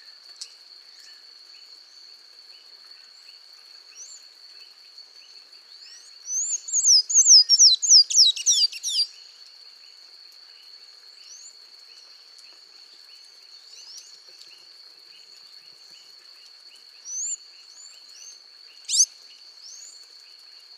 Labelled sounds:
Sayaca Tanager (Thraupis sayaca)